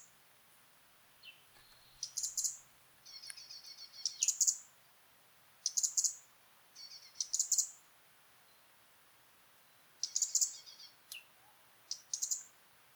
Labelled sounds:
Scarlet-backed Flowerpecker (Dicaeum cruentatum)
- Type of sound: call